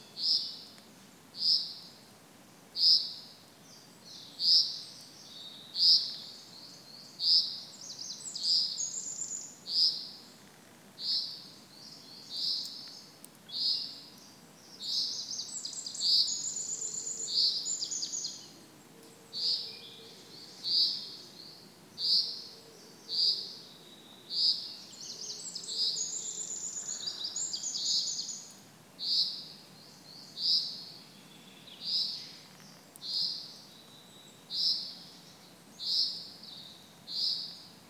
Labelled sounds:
Common Chaffinch (Fringilla coelebs)
- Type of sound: call